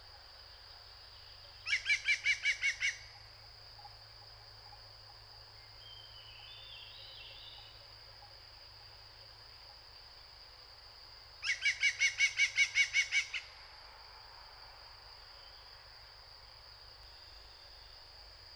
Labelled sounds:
European Green Woodpecker (Picus viridis)
- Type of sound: song
- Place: Galez, Hautes-Pyrénées, Occitanie, France
- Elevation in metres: 460
- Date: 2020-05-03 16:19